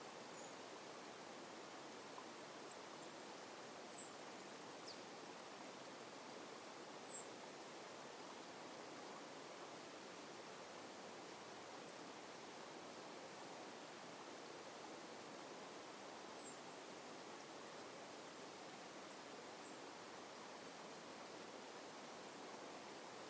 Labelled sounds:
Marsh Tit (Poecile palustris)
- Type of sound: call